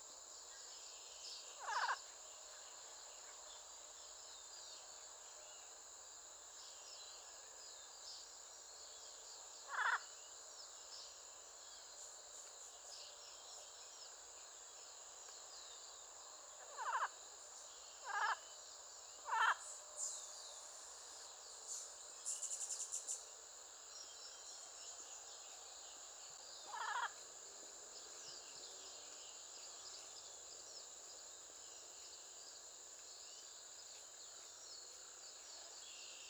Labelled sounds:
Yellow-headed Amazon (Amazona oratrix)
- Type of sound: call